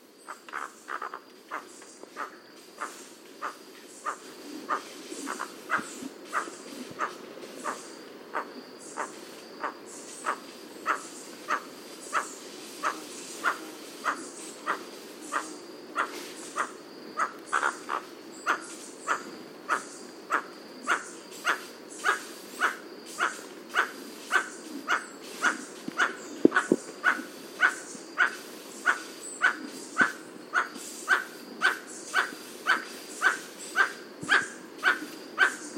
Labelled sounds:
White-throated Toucanet (Aulacorhynchus albivitta)
- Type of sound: call
- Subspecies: lautus
- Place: Cebolletas, Sierra Nevada de Santa Marta, Ciénaga, Magdalena, Colombia
- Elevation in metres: 1800
- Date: 2016-12-16 10:30